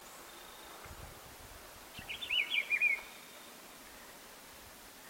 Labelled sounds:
Rufous-browed Peppershrike (Cyclarhis gujanensis)
- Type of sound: song
- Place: Bit east of Celendin, Cajamarca, Peru
- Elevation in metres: 2800
- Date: 2014-09-09 17:20
- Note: In scrub along the road up to the pass east of Celendin